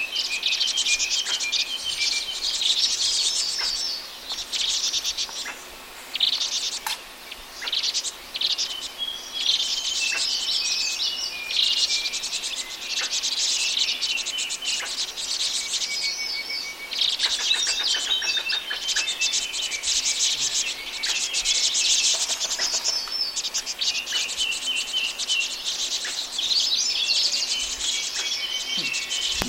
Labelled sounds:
Ashy-throated Parrotbill (Sinosuthora alphonsiana)
- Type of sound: call